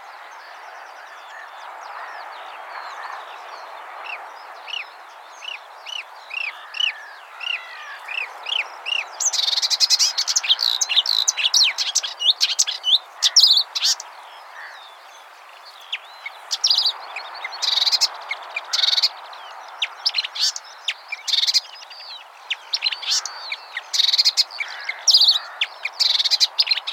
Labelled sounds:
Marsh Warbler (Acrocephalus palustris)
- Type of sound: song